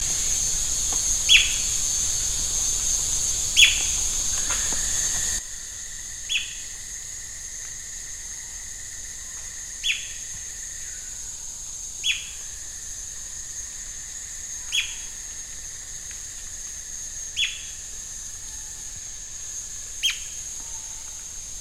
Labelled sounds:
White-crested Spadebill (Platyrinchus platyrhynchos)
- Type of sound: call
- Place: Rio Cristalino Jungle Lodge, Mato Grosso, Brazil
- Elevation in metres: 200
- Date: 2005-07-21 10:00